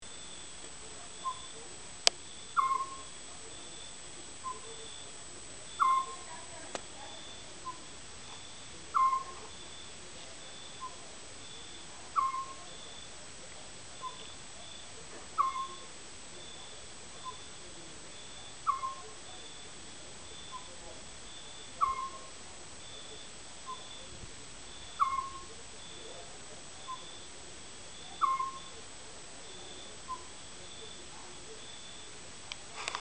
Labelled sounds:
Cyprus Scops Owl (Otus cyprius)
- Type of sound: song
- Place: Armou, Paphos, Cyprus
- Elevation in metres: 360
- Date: 2015-07-03 21:30